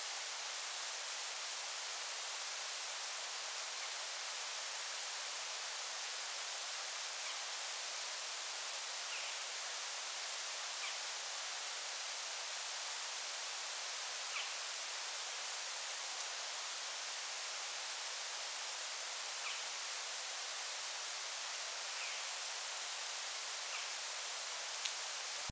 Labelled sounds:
Australian Owlet-nightjar (Aegotheles cristatus)
- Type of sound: call